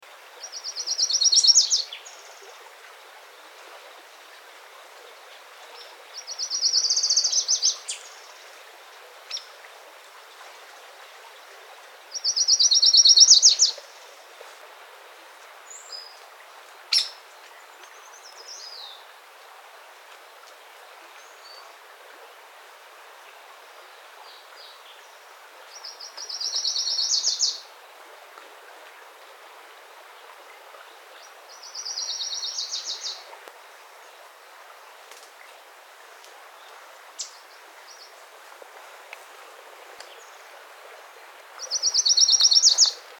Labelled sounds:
Lucy's Warbler (Leiothlypis luciae)
- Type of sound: song
- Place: Yellowjacket Canyon, Montezuma Co., Colorado, United States
- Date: 2007-05-27 19:10